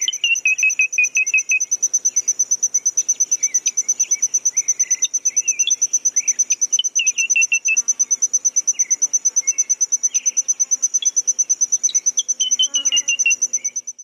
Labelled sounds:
Grey-breasted Crake (Laterallus exilis)